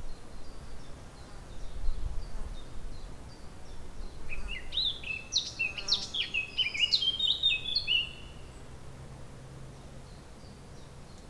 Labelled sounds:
Eurasian Blackcap (Sylvia atricapilla)
- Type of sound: song